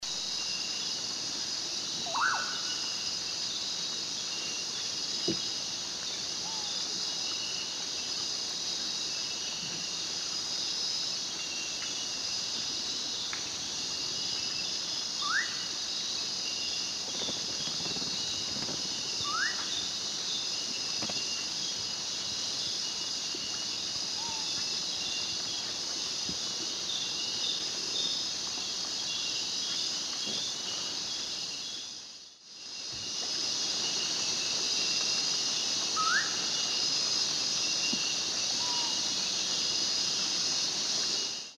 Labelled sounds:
Short-tailed Nighthawk (Lurocalis semitorquatus)
- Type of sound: flight call
- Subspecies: nattererii
- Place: Pastaza: Kapawi area, left bank Río Pastaza, Ecuador
- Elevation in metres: 200
- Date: 1996-10-25 5:30